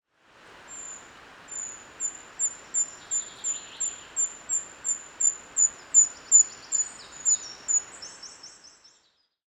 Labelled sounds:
Eurasian Treecreeper (Certhia familiaris)
- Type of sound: call
- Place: Rososh, Svalyavs'kyi district, Zakarpattia Oblast, Ukraine
- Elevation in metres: 800
- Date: 2023-05-02 08:45
- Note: ls14 + stereo clippy em272